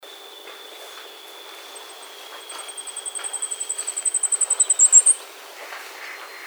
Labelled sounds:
Flamecrest (Regulus goodfellowi)
- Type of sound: song
- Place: Ching Jing, Renai Township, Nantou County, Taiwan
- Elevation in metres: 2000
- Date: 2014-05-04 16:14